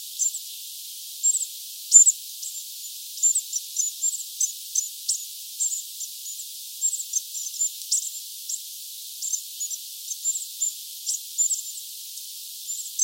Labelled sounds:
American Bushtit (Psaltriparus minimus)
- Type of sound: call